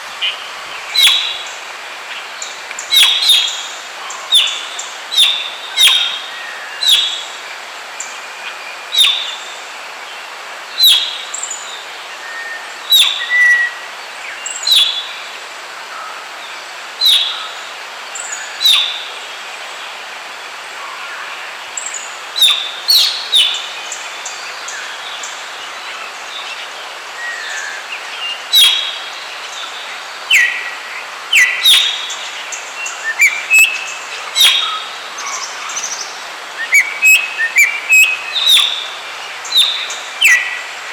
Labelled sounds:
Sri Lanka Hill Myna (Gracula ptilogenys)
- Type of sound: call
- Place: Kudawa town, Ratnapura, Sabaragamuwa Province, Sri Lanka
- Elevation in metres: 300
- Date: 2007-03-09 06:30
- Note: 2-4 birds in big trees above the river, opposite Blue Magpie Lodge